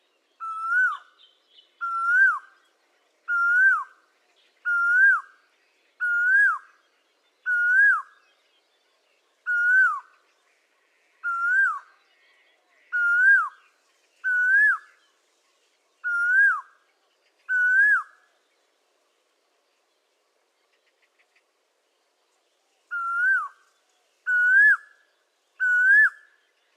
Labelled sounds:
Asian Koel (Eudynamys scolopaceus)
- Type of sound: song
- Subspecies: chinensis
- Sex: male
- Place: Mai Po NR, Hong Kong, China
- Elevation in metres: 0
- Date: 2012-03-17 17:00
- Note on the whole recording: Perched in tree at edge of mangrove, 15m distant. 24dB HP 500Hz